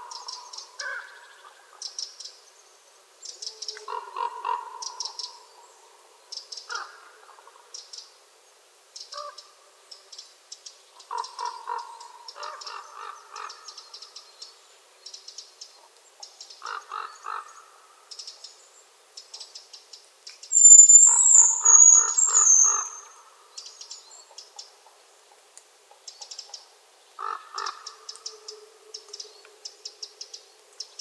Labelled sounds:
Hazel Grouse (Tetrastes bonasia)
- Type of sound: song